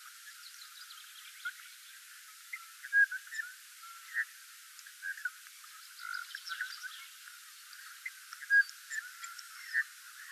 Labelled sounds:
Eurasian Bullfinch (Pyrrhula pyrrhula)